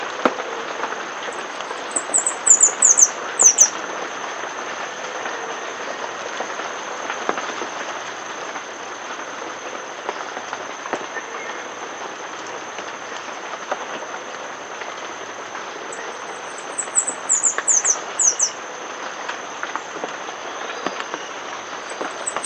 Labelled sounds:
Band-tailed Barbthroat (Threnetes ruckeri)
- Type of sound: song
- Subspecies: ruckeri
- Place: Rio Palenque, Patricia Pilar, Pichincha, Ecuador
- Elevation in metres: 180
- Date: 2012-09-27 07:30
- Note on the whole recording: the bird is only 2 m from the mic in a dense shrubbery, about 1,5 m above ground. It kept returning to the same perch to sing. A few more were seen in the same area